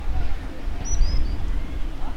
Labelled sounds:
Common Sandpiper (Actitis hypoleucos)
- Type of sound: nocturnal flight call
- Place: Great Britain (near Caister-on-Sea), Norfolk, England, United Kingdom
- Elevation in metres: 10
- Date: 2020-08-15 22:30
- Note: Recorded on a Tascam Dr-05X recorder over a caravan in Caister On Sea